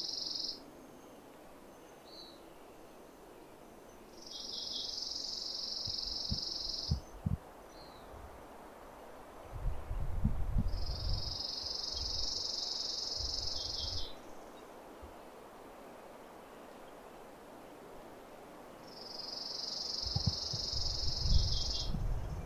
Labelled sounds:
Chipping Sparrow (Spizella passerina)
- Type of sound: song